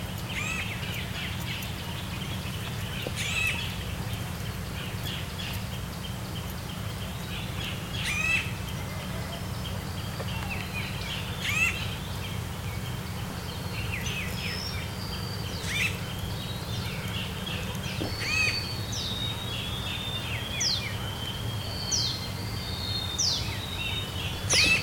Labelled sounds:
Racket-tailed Treepie (Crypsirina temia)
- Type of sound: call
- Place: Bang Pu wetland nature trail, Thailand
- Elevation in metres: 10
- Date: 2019-06-15 08:00